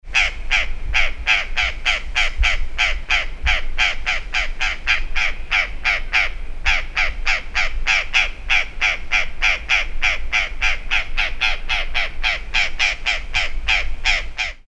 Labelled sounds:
Purplish Jay (Cyanocorax cyanomelas)
- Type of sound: song
- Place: Yaguarete Forest, San Pedro, Paraguay
- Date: 2000-08-11